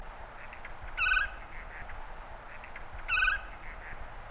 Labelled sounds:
Gila Woodpecker (Melanerpes uropygialis)
- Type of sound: call
- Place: Saguaro National Park, AZ, United States
- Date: 2007-02-19 06:40
- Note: ID certainty 100%. (Archiv. tape 500 side A track 386 seq. A)